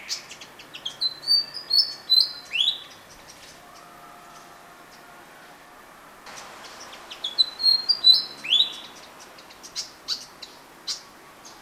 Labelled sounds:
Malaysian Pied Fantail (Rhipidura javanica)